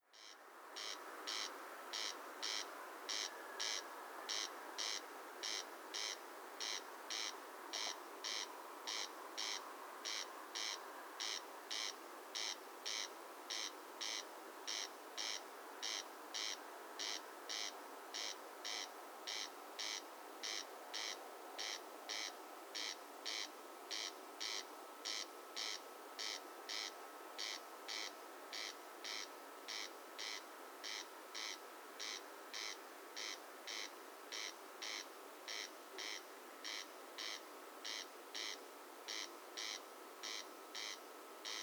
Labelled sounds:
Corn Crake (Crex crex)
- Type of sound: song
- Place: Tychy, Tychy, śląskie, Poland
- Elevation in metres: 260
- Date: 2020-05-28 00:45